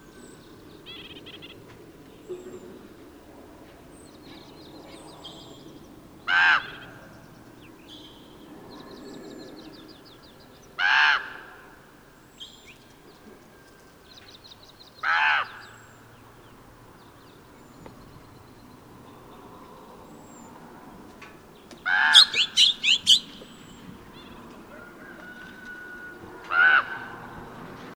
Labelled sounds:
Northern Raven (Corvus corax)
- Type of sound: call